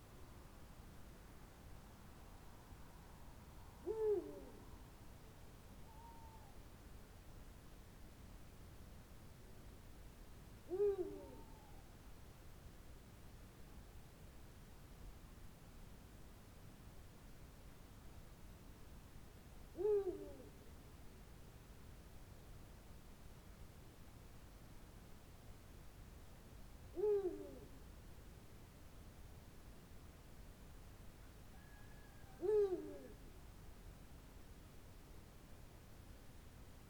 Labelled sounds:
Eurasian Eagle-Owl (Bubo bubo)
- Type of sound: song